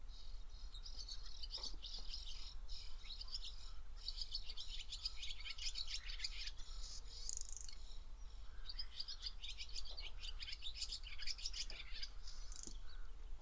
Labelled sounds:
Barn Swallow (Hirundo rustica)
- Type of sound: song
- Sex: male
- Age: adult
- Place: Kristinelund, Mörbylånga Municipality, Kalmar län, Sweden
- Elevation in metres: 20
- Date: 2022-05-17 06:30